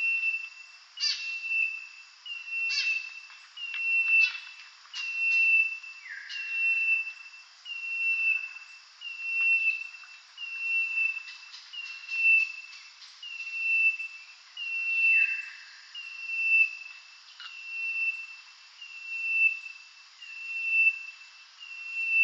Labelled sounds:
Yellow-breasted Tailorbird (Orthotomus samarensis)
- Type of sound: song